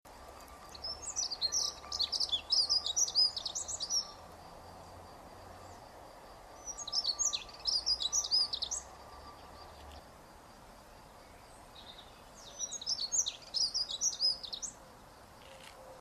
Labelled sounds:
Dunnock (Prunella modularis)
- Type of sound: song
- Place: Sete Fontes, São Victor (near Braga) Braga, Portugal
- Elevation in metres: 220
- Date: 2020-05-18 1:30